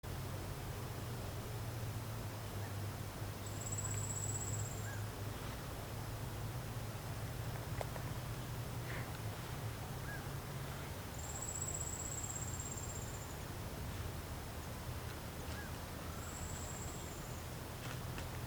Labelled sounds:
Greyish Piculet (Picumnus granadensis)
- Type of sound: call
- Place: Jericó, Antioquia, Colombia
- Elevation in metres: 1500
- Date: 2012-01-10 11:20